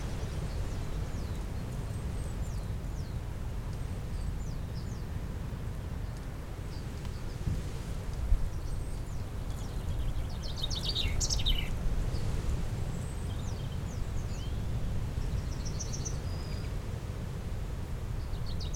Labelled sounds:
Common Chaffinch (Fringilla coelebs)
- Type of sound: song